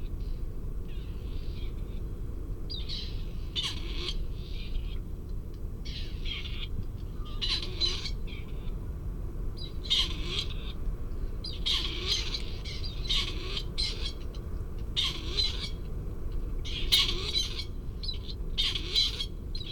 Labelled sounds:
Grey Partridge (Perdix perdix)
- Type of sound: call